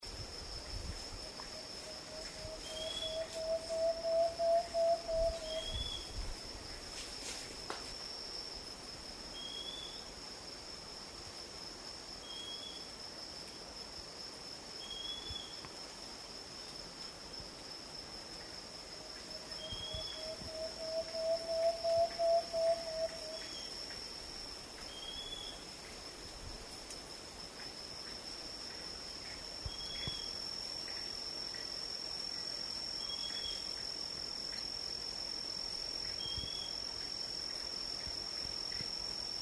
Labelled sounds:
Plain-backed Antpitta (Grallaria haplonota)
- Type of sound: song
- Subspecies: chaplinae
- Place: Pachicutza, El Pangui, Zamora Chinchipe, Ecuador
- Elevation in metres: 1600
- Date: 2013-04-06 08:00